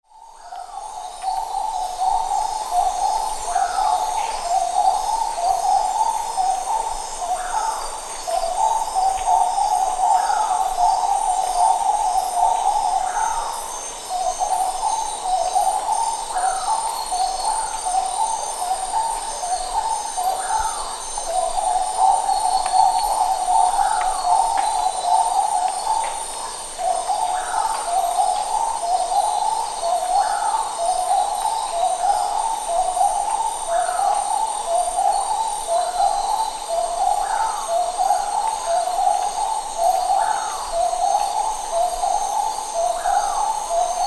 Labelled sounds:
Starred Wood Quail (Odontophorus stellatus)
- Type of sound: canto
- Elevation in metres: 90
- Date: 2018-07-04 19:20